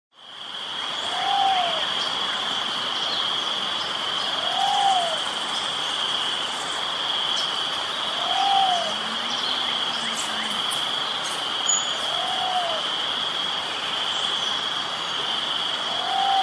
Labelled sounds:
Ruddy Pigeon (Patagioenas subvinacea)
- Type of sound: call
- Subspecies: ogilviegranti
- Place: San Juan - Palanda, Zamora Chinchipe, Ecuador
- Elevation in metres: 1400
- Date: 2016-10-16 10:30